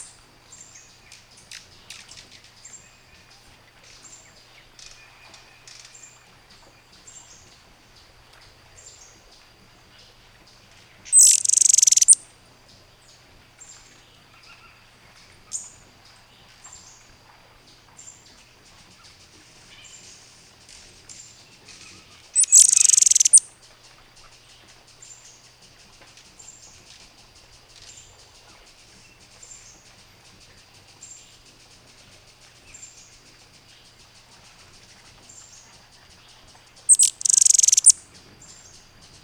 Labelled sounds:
Black-backed Thornbill (Ramphomicron dorsale)
- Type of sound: song